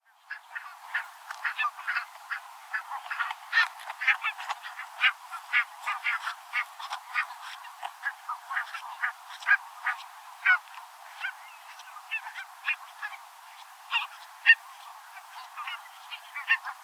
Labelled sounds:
Barnacle Goose (Branta leucopsis)
- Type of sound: call
- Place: Helmsand, Elpersbüttel, Dithmarschen, Germany
- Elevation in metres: 0
- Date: 2011-10-17
- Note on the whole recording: near the shore of the wadden sea, some specimens calling in a great resting flock